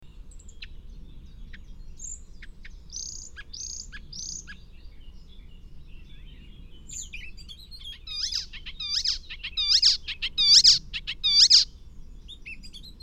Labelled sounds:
Icterine Warbler (Hippolais icterina)
- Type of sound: song
- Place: Haaksbergen, Haaksbergen, Overijssel, Netherlands
- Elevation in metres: 40
- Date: 2017-06-05 08:25